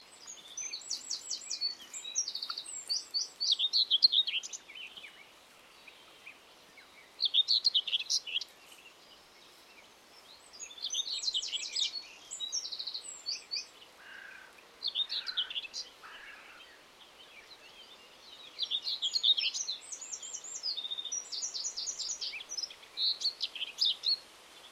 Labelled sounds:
Common Whitethroat (Curruca communis)
- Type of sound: song
- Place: Vouillé, Vienne, Nouvelle-Aquitaine, France
- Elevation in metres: 130
- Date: 2017-06-17 08:00
- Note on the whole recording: Mixed forest, regenerating plot. (No cut)